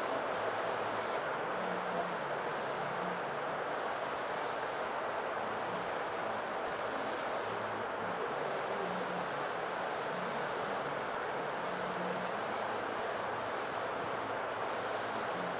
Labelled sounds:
Tawny-browed Owl (Pulsatrix koeniswaldiana)
- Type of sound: song